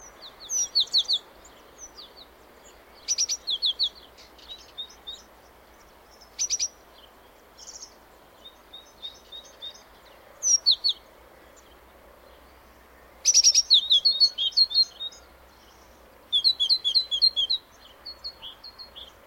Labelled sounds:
Great Tit (Parus major)
- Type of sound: call
- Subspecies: excelsus
- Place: Oualidia, Morocco
- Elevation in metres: 0
- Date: 2012-04-24 06:30